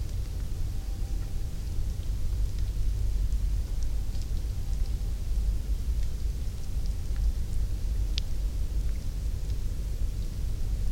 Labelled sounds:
Ural Owl (Strix uralensis)
- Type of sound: song